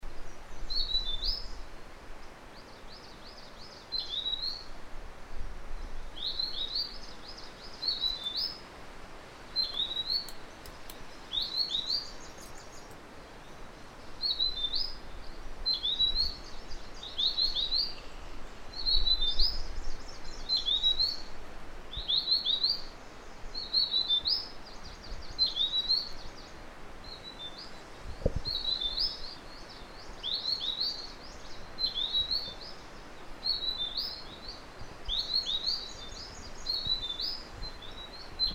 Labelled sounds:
Grey-headed Canary-flycatcher (Culicicapa ceylonensis)
- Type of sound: song
- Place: Lishan NNR - high elevation, China
- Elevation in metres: 2000
- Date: 2023-06-29 05:30